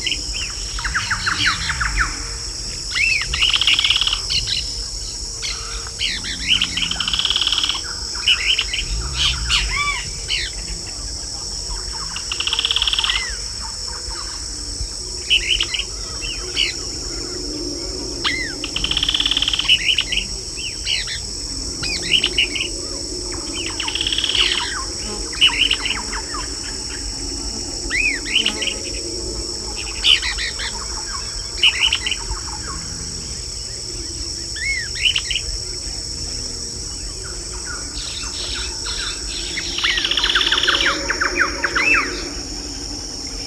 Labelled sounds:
Large Elaenia (Elaenia spectabilis)
- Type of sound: song